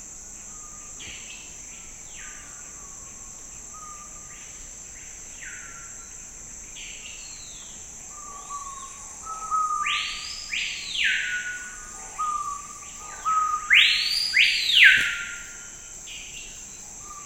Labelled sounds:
Screaming Piha (Lipaugus vociferans)
- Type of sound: song